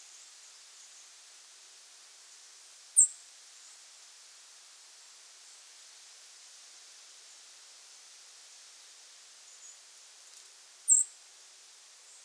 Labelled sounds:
White-throated Sparrow (Zonotrichia albicollis)
- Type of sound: flight call